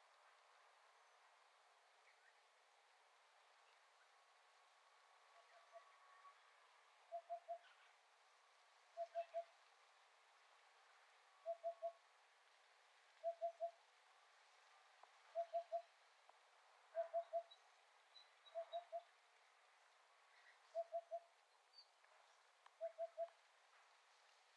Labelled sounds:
Eurasian Hoopoe (Upupa epops)
- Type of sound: song